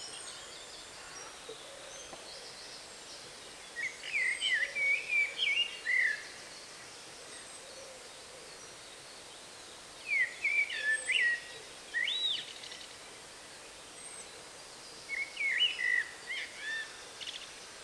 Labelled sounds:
Common Blackbird (Turdus merula)
- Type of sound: song